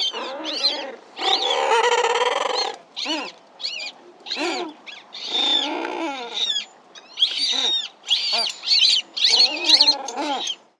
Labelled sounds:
Common Murre (Uria aalge)